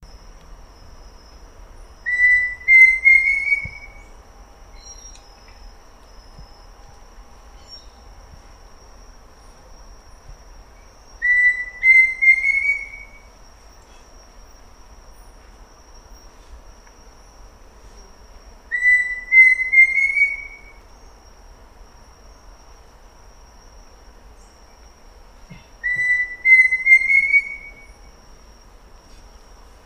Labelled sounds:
Pheasant Cuckoo (Dromococcyx phasianellus)
- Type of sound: song
- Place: Vale da Benção, Chapada dos Guimarães, Mato Grosso, Brazil
- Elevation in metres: 700
- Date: 2013-11-28 10:00
- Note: Same bird that in the cut XC395583. Changed songtype after playback